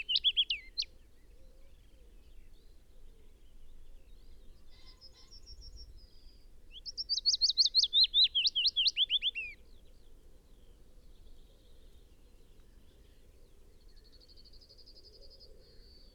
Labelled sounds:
Willow Warbler (Phylloscopus trochilus)
- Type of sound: song